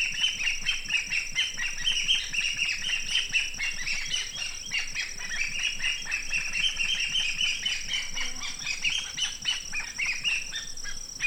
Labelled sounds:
Woodford's Rail (Hypotaenidia woodfordi)
- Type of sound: song